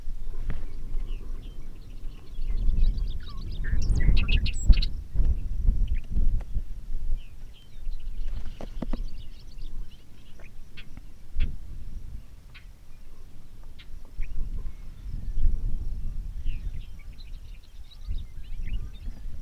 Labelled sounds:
Bobolink (Dolichonyx oryzivorus)
- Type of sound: song
- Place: Bowdoin National Wildlife Refuge, Phillips Co., Montana, United States
- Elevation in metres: 700
- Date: 2015-05-29 15:15